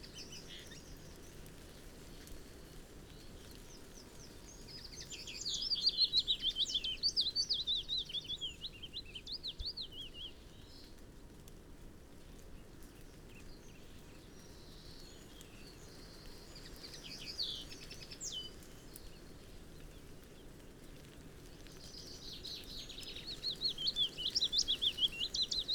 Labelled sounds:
Willow Warbler (Phylloscopus trochilus)
- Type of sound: song